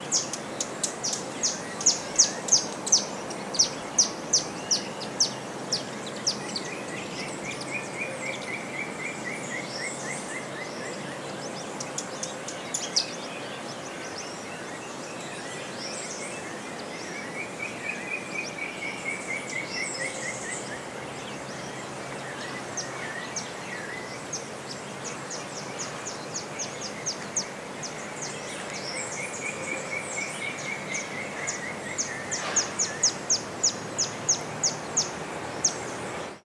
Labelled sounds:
Short-tailed Swift (Chaetura brachyura)
- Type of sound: flight call
- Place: near Arnos Vale, Tobago, Trinidad & Tobago
- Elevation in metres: 30
- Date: 2013-05-08 16:30